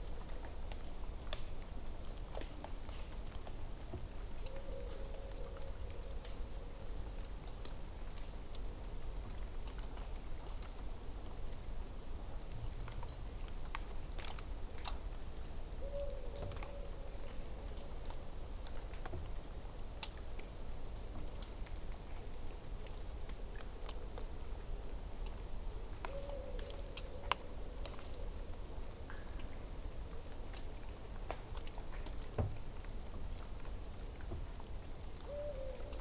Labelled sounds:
Eurasian Eagle-Owl (Bubo bubo)
- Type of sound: song